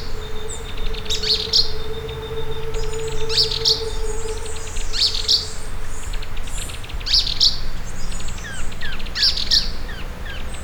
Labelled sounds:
Mouse-colored Tyrannulet (Phaeomyias murina)
- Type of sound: alarm call